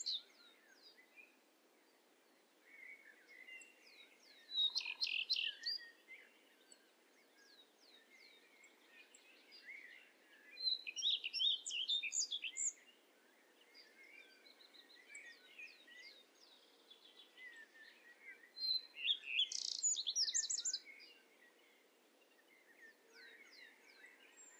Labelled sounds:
Common Redstart (Phoenicurus phoenicurus)
- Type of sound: song